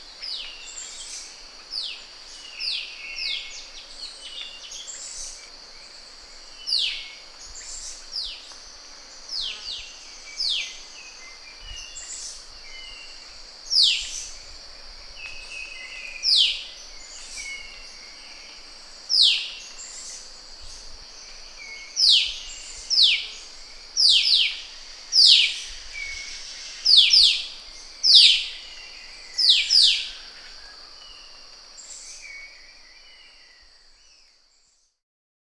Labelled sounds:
Blackish Cuckooshrike (Edolisoma coerulescens)
- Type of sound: song